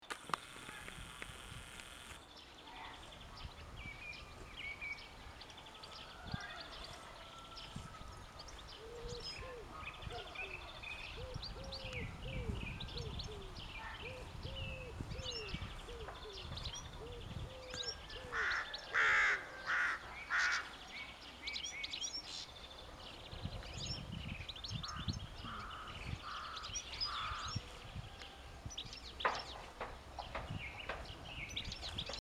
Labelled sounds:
Common Wood Pigeon (Columba palumbus)
- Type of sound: song
- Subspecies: palumbus
- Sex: male
- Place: Toky, Pidvolochys'kyi district, Ternopil's'ka oblast, Ukraine
- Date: 2016-04-23 12:13